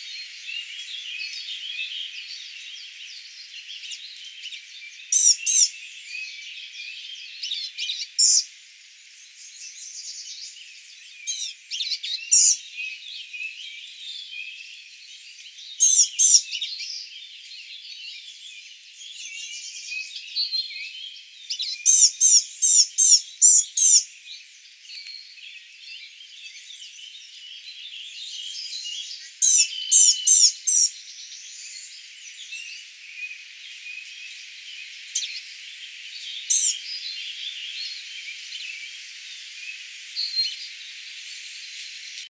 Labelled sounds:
Blue-grey Gnatcatcher (Polioptila caerulea)
- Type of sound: song